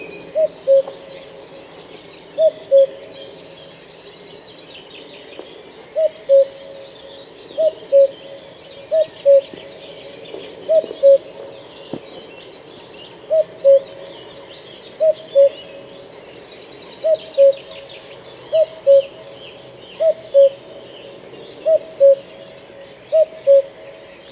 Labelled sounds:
Common Cuckoo (Cuculus canorus)
- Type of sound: song
- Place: Les Bréviaires, Yvelines, Île-de-France, France
- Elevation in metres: 170
- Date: 2018-04-28 07:00